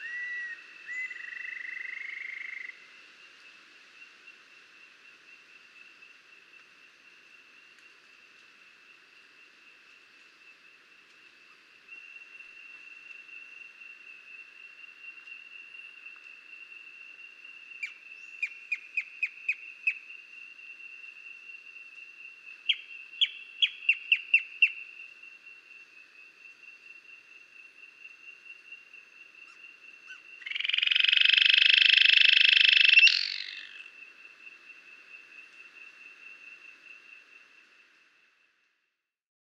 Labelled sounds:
Yellow-billed Jacamar (Galbula albirostris)